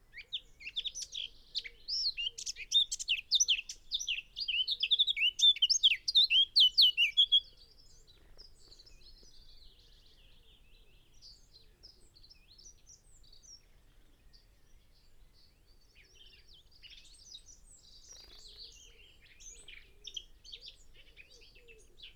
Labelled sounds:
Eurasian Blackcap (Sylvia atricapilla)
- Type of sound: song